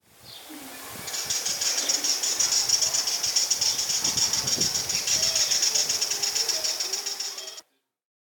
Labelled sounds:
Sardinian Warbler (Curruca melanocephala)
- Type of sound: call
- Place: Quinta dos Pinheiros, Lagos, Faro, Portugal
- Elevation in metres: 30
- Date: 2014-08-22 08:10